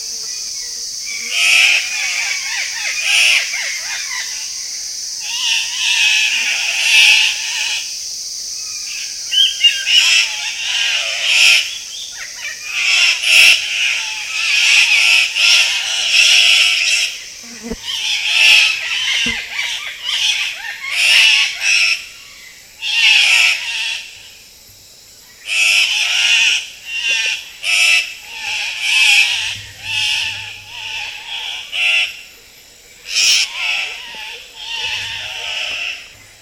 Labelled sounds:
Purple-bellied Lory (Lorius hypoinochrous)
- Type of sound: call